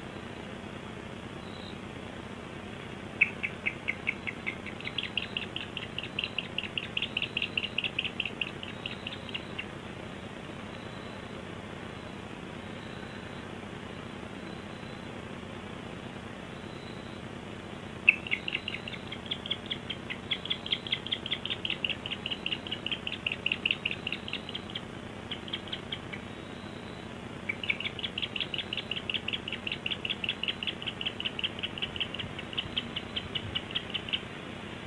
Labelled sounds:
Crested Honey Buzzard (Pernis ptilorhynchus)